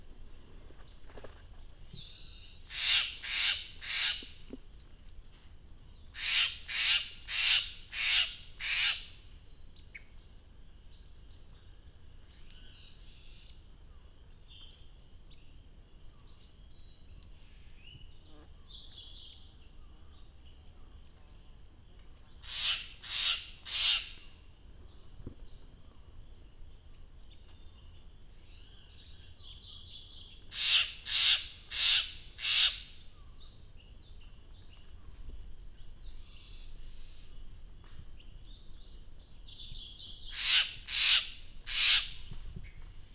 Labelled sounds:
Steller's Jay (Cyanocitta stelleri)
- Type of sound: call
- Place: San Pablo Etla, San Pablo Etla, Oaxaca, Mexico
- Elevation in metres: 2300
- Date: 2023-07-01 10:14